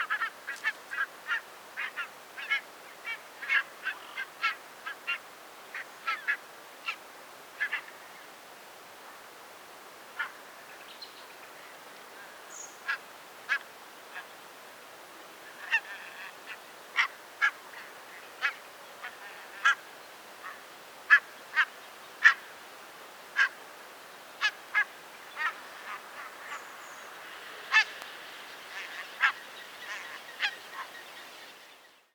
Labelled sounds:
Barnacle Goose (Branta leucopsis)
- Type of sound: flight call